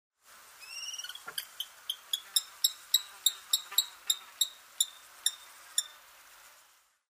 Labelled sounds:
Common Kestrel (Falco tinnunculus)
- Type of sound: call, flight call, song
- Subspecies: tinnunculus
- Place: Kiskunhalas, Kiskunhalas District, Bács-Kiskun, Hungary
- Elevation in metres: 130
- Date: 2020-08-12 12:00